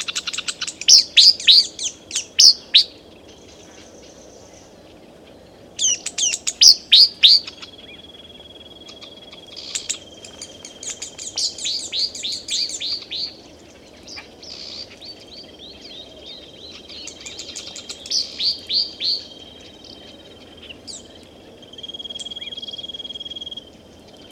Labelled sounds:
Red-faced Cisticola (Cisticola erythrops)
- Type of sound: song